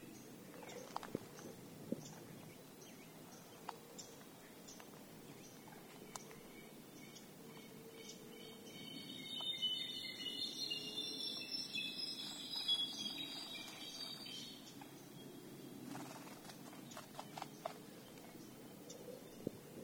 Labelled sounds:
Brown-backed Solitaire (Myadestes occidentalis)
- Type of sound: song